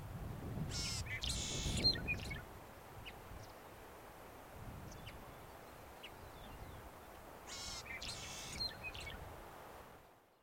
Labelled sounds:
Mourning Sierra Finch (Rhopospina fruticeti)
- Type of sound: song
- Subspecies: fruticeti
- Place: Peninsula Valdes, Chubut, Argentina
- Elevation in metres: 30
- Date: 2017-11-07 11:30